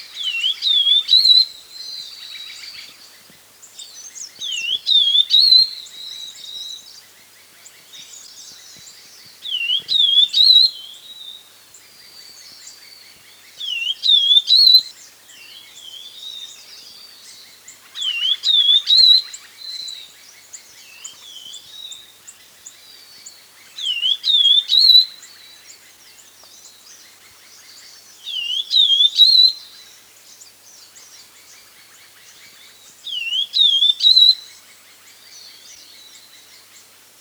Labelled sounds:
Bar-throated Minla (Actinodura strigula)
- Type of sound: song